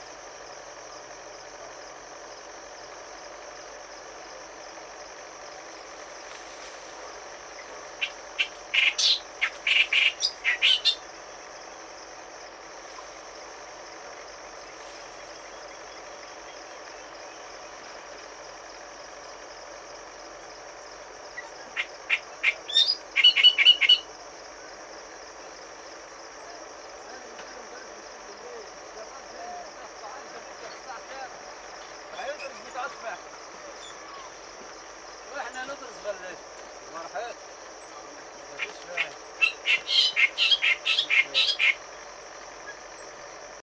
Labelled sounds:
Clamorous Reed Warbler (Acrocephalus stentoreus)
- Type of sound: song